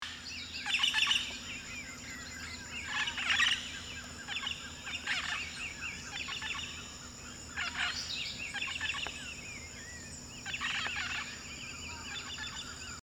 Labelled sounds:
Red-lored Amazon (Amazona autumnalis)
- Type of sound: call
- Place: Pipeline road - begin, Panama
- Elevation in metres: 70
- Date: 2013-03-26 07:00
- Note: couple flying over observation tower of Discovery Center